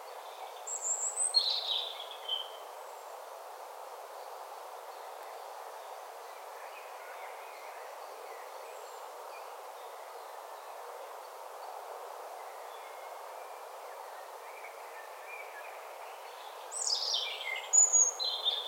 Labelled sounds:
European Robin (Erithacus rubecula)
- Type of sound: song